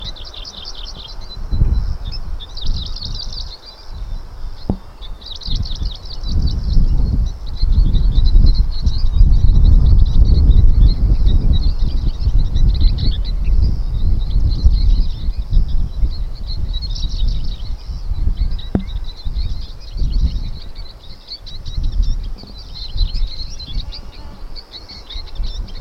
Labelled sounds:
Quailfinch (Ortygospiza atricollis)
- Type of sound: call, flight call
- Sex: male
- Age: adult
- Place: Praalhoek, Jagersfontein rd, Bloemfontein, Free State, South Africa
- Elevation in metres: 1400
- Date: 2020-12-23 08:00